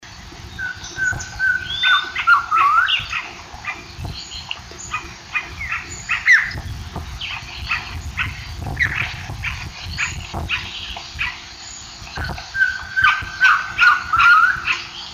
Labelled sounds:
Watkins's Antpitta (Grallaria watkinsi)
- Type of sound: song
- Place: Pozo del Pato, Peru
- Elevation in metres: 700
- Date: 2007-12-13 10:00